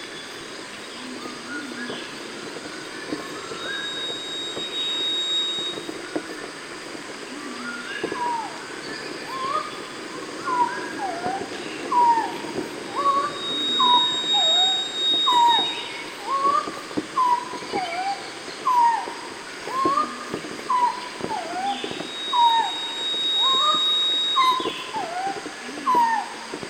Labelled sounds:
Glossy-mantled Manucode (Manucodia ater)
- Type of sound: song